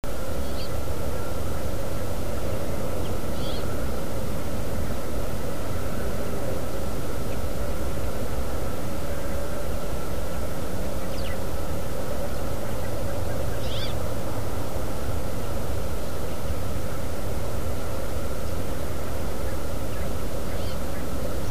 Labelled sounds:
Brambling (Fringilla montifringilla)
- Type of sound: flight call
- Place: Herk-de-Stad, Limburg, Vlaanderen, Belgium
- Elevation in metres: 20
- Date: 2016-10-05 09:00